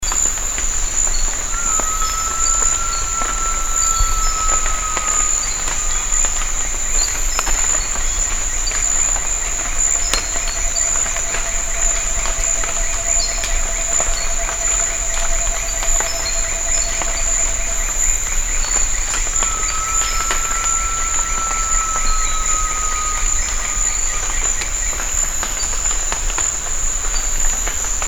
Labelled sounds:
White-winged Potoo (Nyctibius leucopterus)
- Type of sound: song
- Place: Próx. Vila do Marinho, Reserva Extrativista do Cajari, Cajari, Amapá, Brazil
- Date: 2010-07-10 6:10